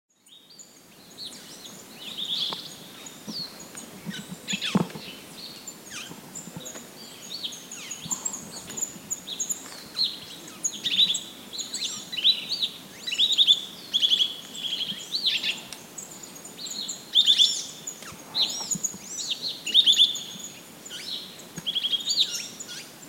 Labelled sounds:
Thick-billed Euphonia (Euphonia laniirostris)
- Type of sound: call, song
- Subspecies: hypoxantha
- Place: Reserva Natural La Ceiba (Zapotillo - Loja) Cabeza de Toro, Ecuador
- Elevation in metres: 460
- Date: 2014-09-02 06:30